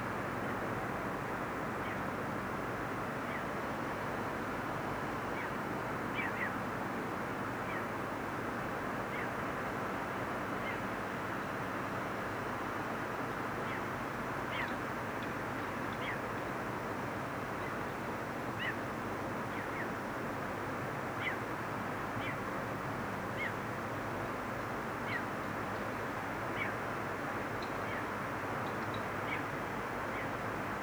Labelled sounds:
Short-eared Owl (Asio flammeus)
- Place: Plaça Vila VNG - Catalunya, Spain
- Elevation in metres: 20
- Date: 2023-03-28 03:35
- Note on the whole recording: Recorded in the Catalan Coast in a NocMig sesion